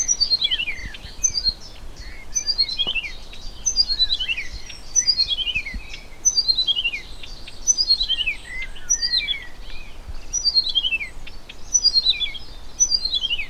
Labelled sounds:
Blyth's Reed Warbler (Acrocephalus dumetorum)
- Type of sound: song